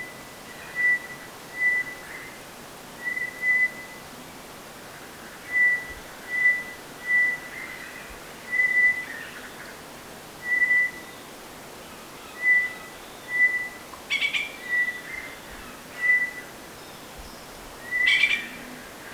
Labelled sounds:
Yellow-streaked Greenbul (Phyllastrephus flavostriatus)
- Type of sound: call